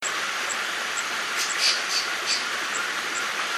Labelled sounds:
Pale-breasted Thrush (Turdus leucomelas)
- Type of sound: call
- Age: adult
- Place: Monte Alegre, Comunidade Tinguizal Kalunga, Goiás, Brazil
- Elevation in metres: 460
- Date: 2023-03-25 17:24
- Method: in the hand